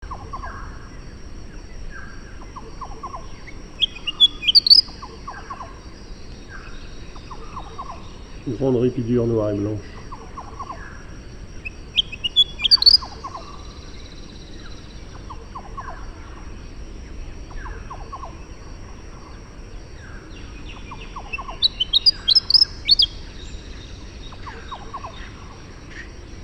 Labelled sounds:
Willie Wagtail (Rhipidura leucophrys)
- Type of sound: song
- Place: Yorkeys Knob, Queensland, Australia
- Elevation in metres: 10
- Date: 2011-11-12 05:00